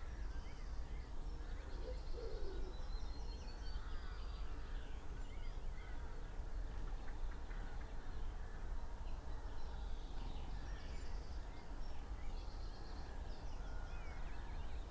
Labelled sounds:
Carrion Crow (Corvus corone)